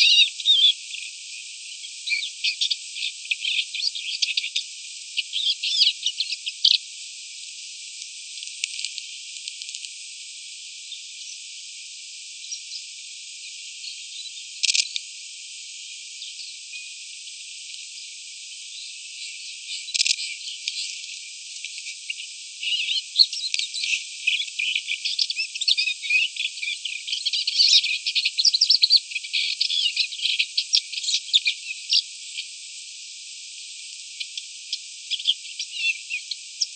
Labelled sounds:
Moustached Warbler (Acrocephalus melanopogon)
- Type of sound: song